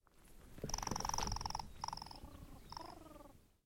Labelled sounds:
See-see Partridge (Ammoperdix griseogularis)
- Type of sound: Wing-whirr
- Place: Fars Province, Iran
- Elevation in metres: 1800
- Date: 2017-02-12 10:30